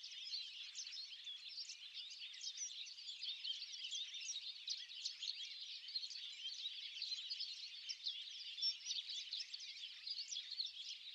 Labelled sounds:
Rustic Bunting (Emberiza rustica)
- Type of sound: subsong